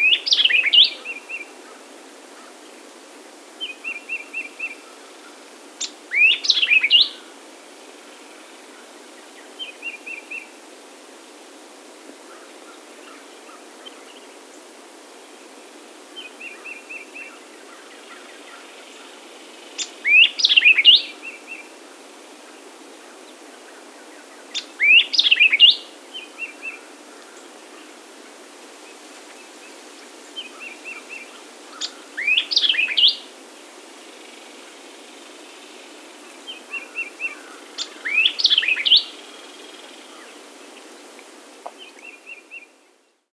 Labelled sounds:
White-eyed Vireo (Vireo griseus)
- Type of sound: song